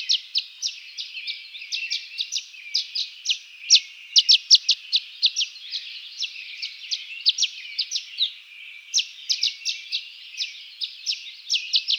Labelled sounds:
Violet-green Swallow (Tachycineta thalassina)
- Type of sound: flight call